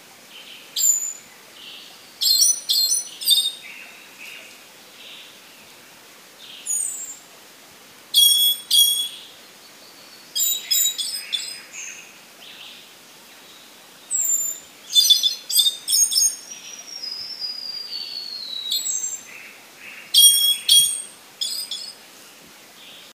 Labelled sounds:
Blacksmith Thrush (Turdus subalaris)
- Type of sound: song